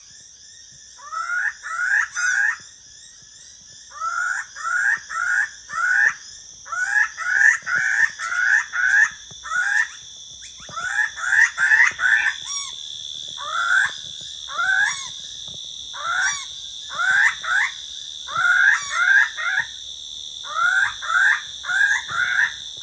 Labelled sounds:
Grey Butcherbird (Cracticus torquatus)
- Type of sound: alarm call
- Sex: male
- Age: adult
- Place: Port Macquarie, Port Macquarie-Hastings Council, New South Wales, Australia
- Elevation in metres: 30
- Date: 2020-11-14 19:00
- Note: Alarm call from adult Grey Butcherbird as it was harassing/mobbing a small Diamond Python in a tree. Noisy Miners also present. Recorded on iPhone